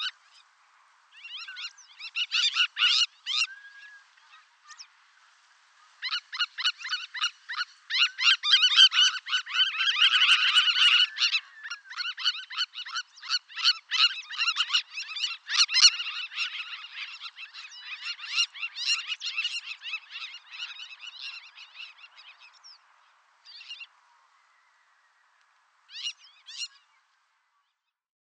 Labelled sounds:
Spot-breasted Lapwing (Vanellus melanocephalus)
- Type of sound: call